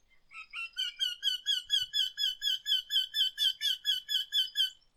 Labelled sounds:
Eurasian Wryneck (Jynx torquilla)
- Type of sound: song
- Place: Kanaren, Völkermarkt, Kärnten, Austria
- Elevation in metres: 500
- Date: 2020-06-23 14:50